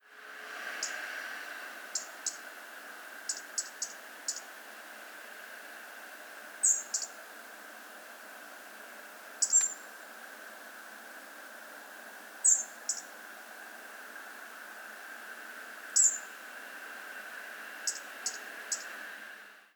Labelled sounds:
European Robin (Erithacus rubecula)
- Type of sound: call
- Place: Tychy Hetmańska (near Tychy), Tychy, śląskie, Poland
- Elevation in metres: 260
- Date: 2019-11-12 05:04
- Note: Nocturnal recording in the city, high pass filter 3500 Hz 6 dB, ZOOM H1n